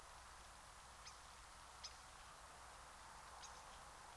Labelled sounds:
Common Starling (Sturnus vulgaris)
- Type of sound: nocturnal flight call
- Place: Arrondissement de la Rochelle (near Saint-Xandre), Charente-Maritime, Nouvelle-Aquitaine, France
- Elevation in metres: 10
- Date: 2023-01-30 23:00
- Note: To be confirmed, as it is truly strange at night for this species